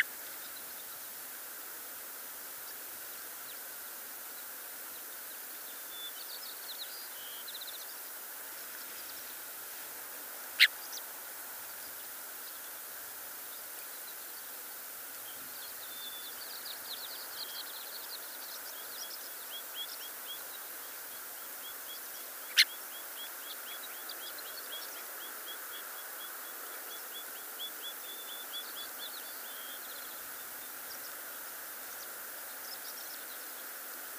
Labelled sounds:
Black Rosy Finch (Leucosticte atrata)